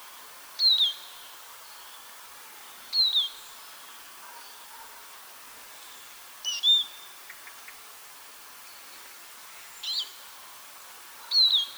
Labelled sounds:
Eurasian Siskin (Spinus spinus)
- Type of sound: aberrant